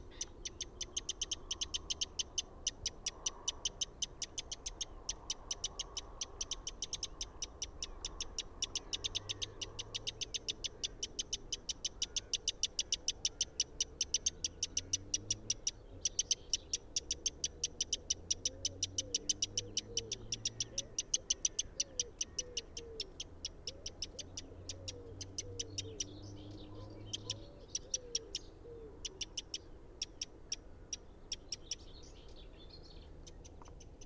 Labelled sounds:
Eurasian Wren (Troglodytes troglodytes)
- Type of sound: call
- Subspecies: troglodytes
- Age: adult
- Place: Ryedale District (near Weaverthorpe), North Yorkshire, England, United Kingdom
- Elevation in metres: 90
- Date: 2021-04-22 07:21